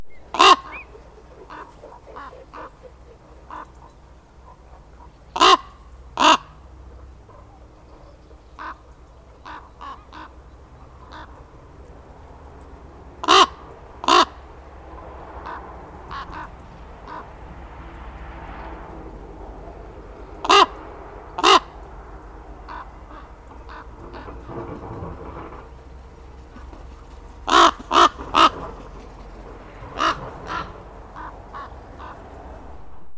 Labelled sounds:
Northern Raven (Corvus corax)
- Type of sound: call
- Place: Arrondissement de Calvi (near Belgodère), Haute-Corse, Corsica, France
- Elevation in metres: 80
- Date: 2022-03-28 16:00